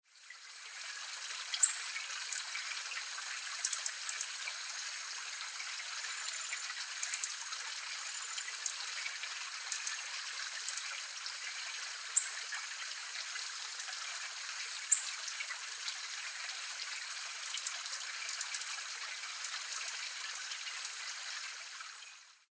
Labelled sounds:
Blue-whiskered Tanager (Tangara johannae)
- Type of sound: alarm calls
- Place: Esmeraldas: Playa de Oro, foothill zone ca. 7 km E of village, Río Santiago, Ecuador
- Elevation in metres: 130
- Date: 1997-04-29